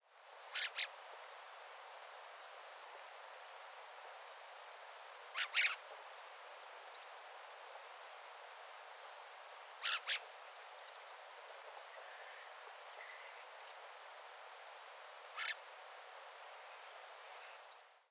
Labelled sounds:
Ring Ouzel (Turdus torquatus)
- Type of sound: flight call
- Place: Gäfner Höhe, Laterns, Vorarlberg, Austria
- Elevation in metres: 1800
- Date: 2021-10-20 07:35
- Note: mountain pass, 1790m asl, "DayMig", 2 birds flying over